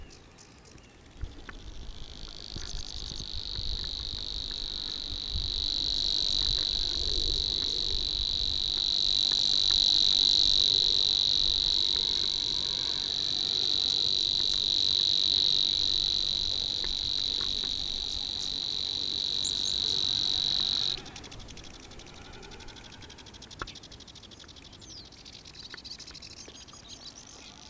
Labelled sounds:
Savi's Warbler (Locustella luscinioides)
- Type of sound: song
- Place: Zaborow near Leszno, mazowieckie, Kampinos National Park, Poland
- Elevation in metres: 50
- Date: 2017-04-29 06:30